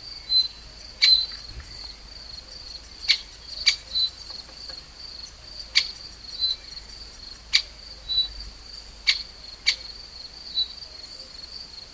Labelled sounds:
Great Spotted Woodpecker (Dendrocopos major)